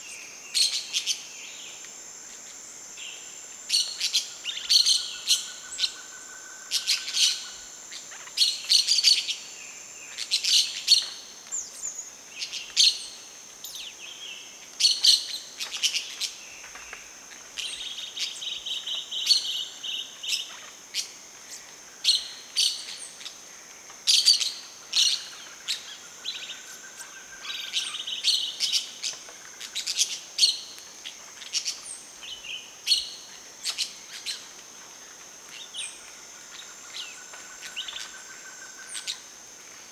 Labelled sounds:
Golden-winged Parakeet (Brotogeris chrysoptera)
- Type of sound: call